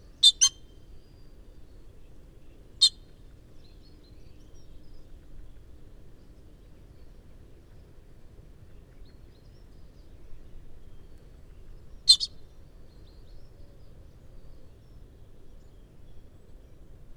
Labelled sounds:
Common Pheasant (Phasianus colchicus)